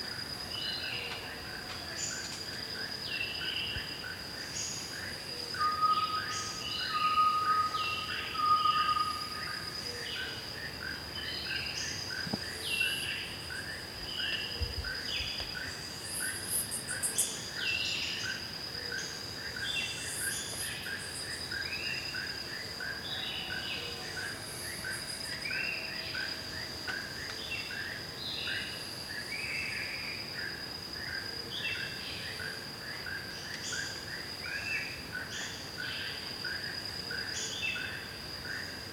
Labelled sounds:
Grey Tinamou (Tinamus tao)
- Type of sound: song